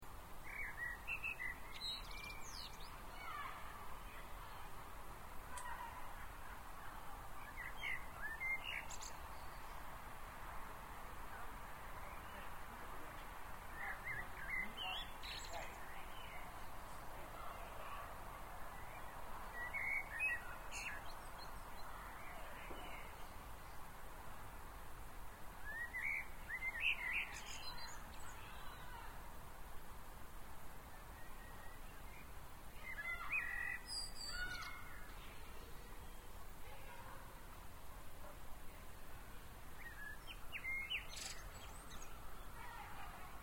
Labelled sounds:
Common Blackbird (Turdus merula)
- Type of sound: song
- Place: Groenwier, Merenwijk, Leiden, Netherlands
- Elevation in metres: -3
- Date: 2009-07-05 18:00